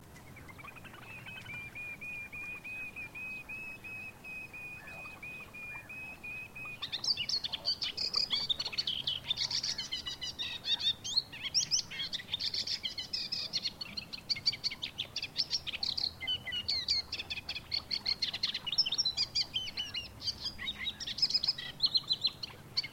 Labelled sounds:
Moustached Warbler (Acrocephalus melanopogon)
- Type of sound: song
- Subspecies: melanopogon
- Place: Mauguio, Hérault, Occitanie, France
- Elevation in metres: 0
- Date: 2019-04-17 17:00
- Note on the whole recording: Sings prominently perched on a reed